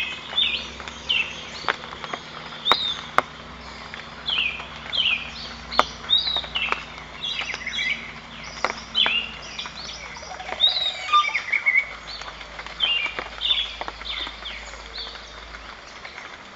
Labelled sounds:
Black-billed Thrush (Turdus ignobilis)
- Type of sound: song